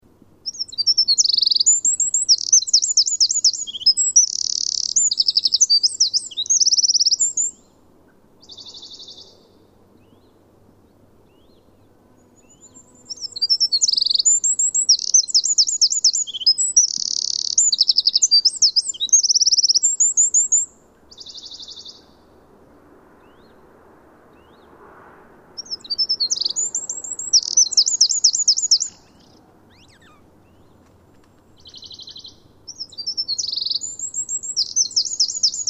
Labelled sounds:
Eurasian Wren (Troglodytes troglodytes)
- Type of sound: song
- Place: Port del Bruc, Anoia, Catalonia, Spain
- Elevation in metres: 650
- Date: 2016-04-10 08:24